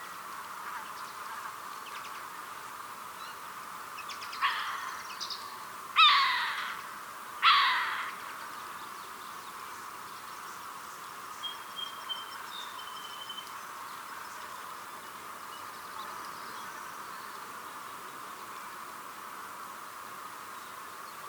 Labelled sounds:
Cooper's Hawk (Accipiter cooperii)
- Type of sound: call